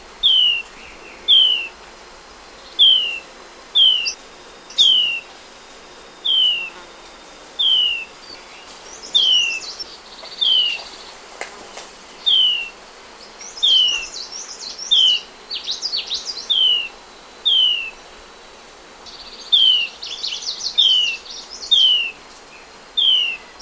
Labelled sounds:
White-collared Yuhina (Parayuhina diademata)
- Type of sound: call
- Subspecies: diademata
- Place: Foping Nature Reserve, Qinling Mountains, Shaanxi, China
- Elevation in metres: 1600
- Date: 2015-05-26 10:00